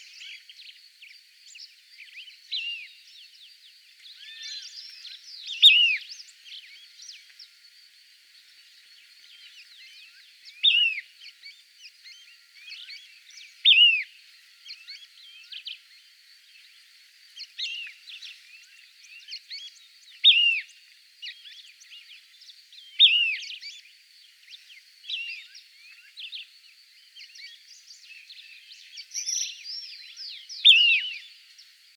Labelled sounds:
Small-billed Elaenia (Elaenia parvirostris)
- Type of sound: call